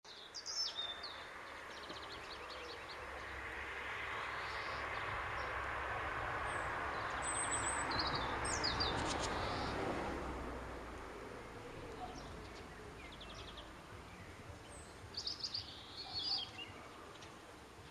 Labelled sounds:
European Robin (Erithacus rubecula)
- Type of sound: song
- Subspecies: rubecula
- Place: Toky, Pidvolochys'kyi district, Ternopil's'ka oblast, Ukraine
- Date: 2020-04-28 20:03